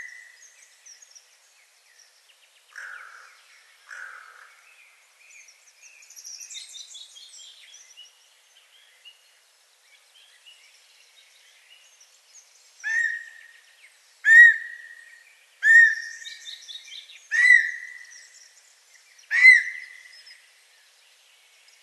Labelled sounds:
Greater Spotted Eagle (Clanga clanga)
- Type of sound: call